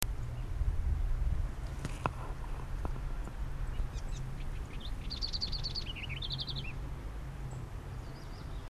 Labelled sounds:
House Wren (Troglodytes aedon)
- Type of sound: song
- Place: Urubamba, Cuzco, Peru
- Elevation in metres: 2885